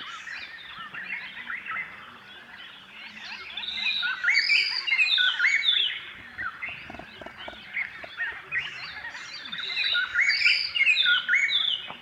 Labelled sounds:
White-browed Robin-Chat (Cossypha heuglini)
- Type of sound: song